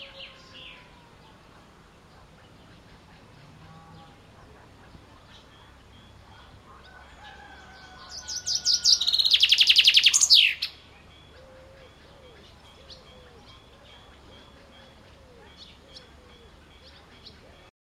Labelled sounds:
Common Chaffinch (Fringilla coelebs)
- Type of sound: song